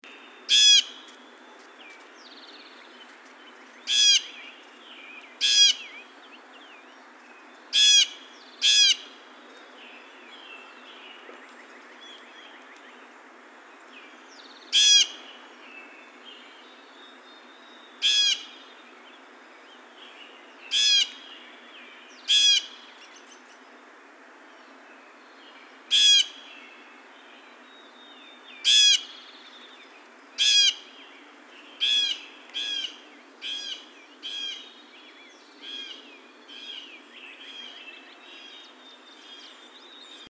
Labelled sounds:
Blue Jay (Cyanocitta cristata)
- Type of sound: call
- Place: Elsen's Hill, DuPage County, Illinois, United States
- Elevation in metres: 240
- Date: 2018-05-02 06:37